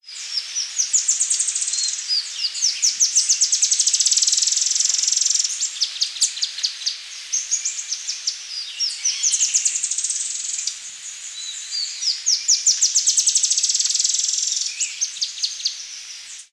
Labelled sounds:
Ash-winged Antwren (Euchrepomis spodioptila)
- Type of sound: song
- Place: El Pauji road, Bolivar, Venezuela
- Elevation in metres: 750
- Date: 2002-07-31 10:30
- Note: ID certainty 100%. (Archiv. tape 156 side B track 49 seq. A)